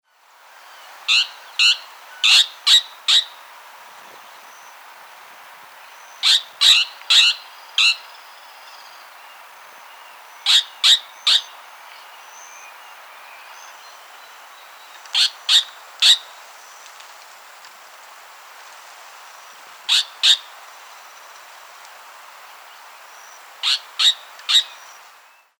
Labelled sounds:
Crested Gallito (Rhinocrypta lanceolata)
- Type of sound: song
- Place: Charbonier, Cordoba, Argentina